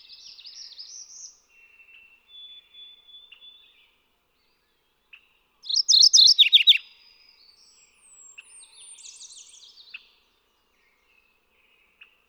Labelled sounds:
Mourning Warbler (Geothlypis philadelphia)
- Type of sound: song